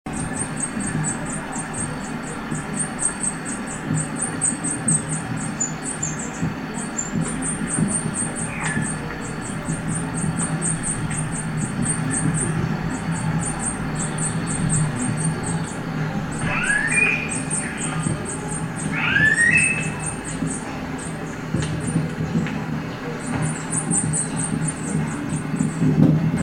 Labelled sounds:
Violet-headed Hummingbird (Klais guimeti)
- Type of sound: song
- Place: Municipio El Calvario (Meta), Colombia
- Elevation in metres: 2100
- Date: 2012-03-03 09:42